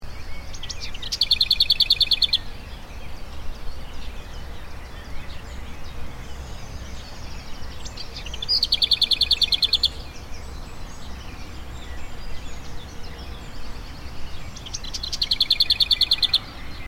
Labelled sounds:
Lesser Whitethroat (Curruca curruca)
- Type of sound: song
- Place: Bad Orb, Hessen, Germany
- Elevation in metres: 230
- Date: 2011-06-05 7:30